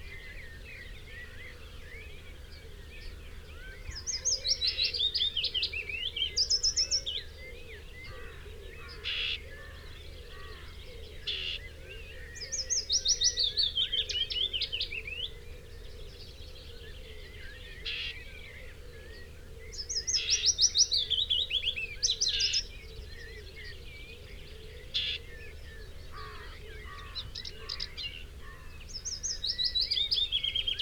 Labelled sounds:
Willow Warbler (Phylloscopus trochilus)
- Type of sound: song